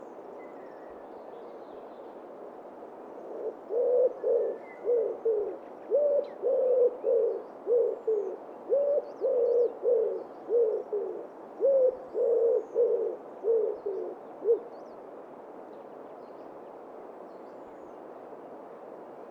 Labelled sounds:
Common Wood Pigeon (Columba palumbus)
- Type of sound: song
- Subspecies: casiotis
- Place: Talasskiy Alatau mountains, South Kazakhstan province, Kazakhstan
- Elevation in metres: 1700
- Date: 2012-05-09 09:30